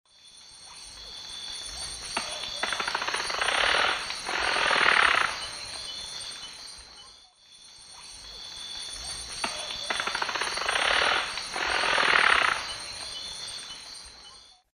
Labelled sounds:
Blue-throated Piping Guan (Pipile cumanensis)
- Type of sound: wing flutter
- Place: Sucumbíos: 'La Selva Jungle Lodge', n bank Río Napo, Ecuador
- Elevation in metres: 220